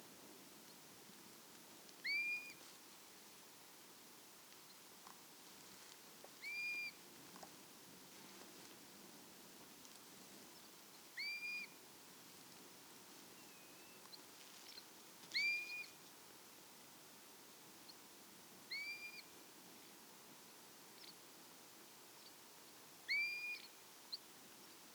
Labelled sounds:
Grey Plover (Pluvialis squatarola)
- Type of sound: call
- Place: Allaikhovsky District, Sakha Republic, Russian Federation
- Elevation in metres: 10
- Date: 2017-07-08 16:30